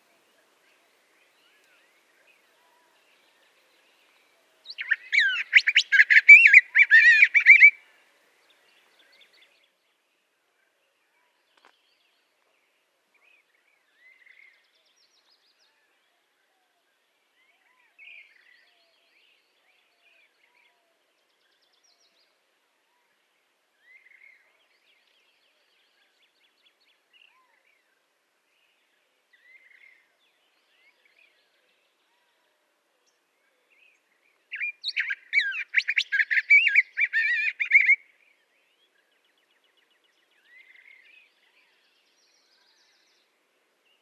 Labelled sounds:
Curve-billed Thrasher (Toxostoma curvirostre)
- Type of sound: song